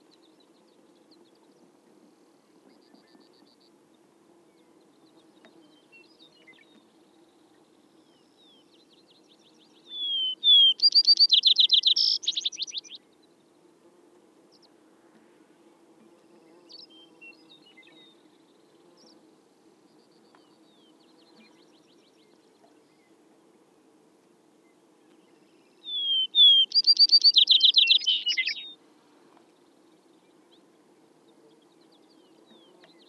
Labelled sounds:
Vesper Sparrow (Pooecetes gramineus)
- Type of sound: song